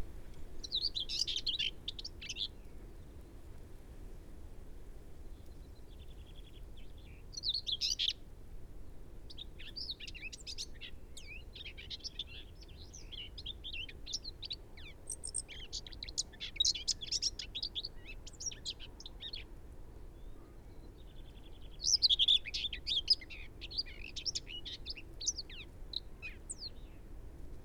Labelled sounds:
Common Whitethroat (Curruca communis)
- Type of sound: song